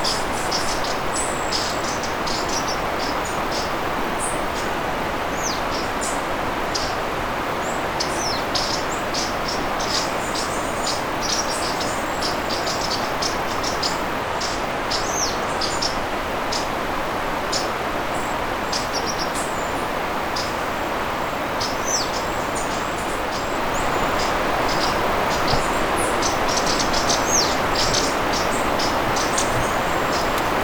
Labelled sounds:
Dusky-faced Tanager (Mitrospingus cassinii)
- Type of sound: song